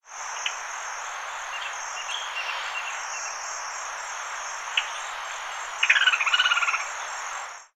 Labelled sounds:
Rusty-fronted Tody-Flycatcher (Poecilotriccus latirostris)
- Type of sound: call, song
- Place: Manu Andean Slope, Cuzco, Peru
- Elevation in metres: 1000
- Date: 1995-06-27 10:00
- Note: ID certainty 90%. (Archiv. tape 30 side B track 19 seq. B)